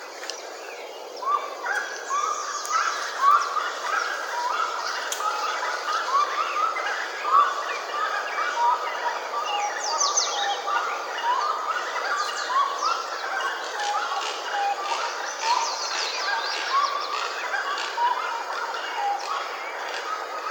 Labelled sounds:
Grey-cowled Wood Rail (Aramides cajaneus)
- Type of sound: song
- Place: Costa del Este, near Panama City, Panama
- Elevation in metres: 0
- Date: 2020-05-13 05:20